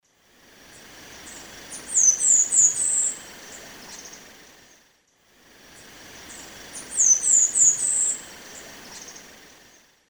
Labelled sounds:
Orange-billed Sparrow (Arremon aurantiirostris)
- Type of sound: song
- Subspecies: spectabilis
- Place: Sucumbíos: Coca Falls-Lago Agrio road, Ecuador
- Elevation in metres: 1150